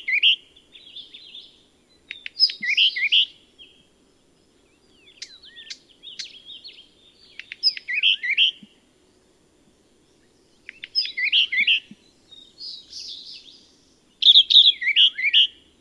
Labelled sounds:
Firethroat (Calliope pectardens)
- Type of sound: song